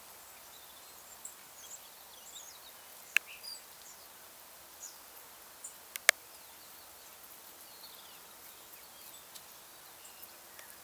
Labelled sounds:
Song Thrush (Turdus philomelos)